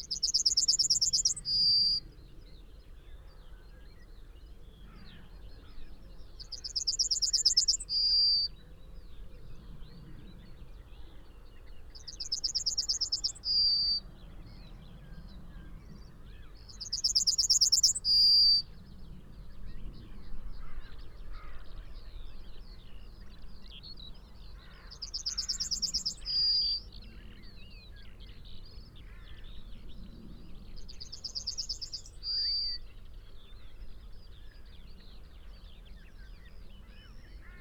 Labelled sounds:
Yellowhammer (Emberiza citrinella)
- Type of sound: song